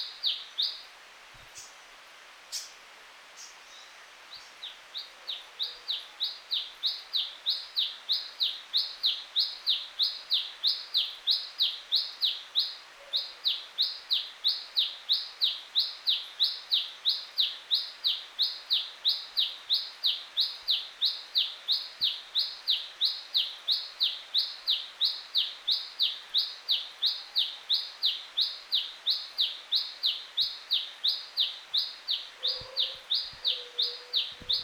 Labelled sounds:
Little Spiderhunter (Arachnothera longirostra)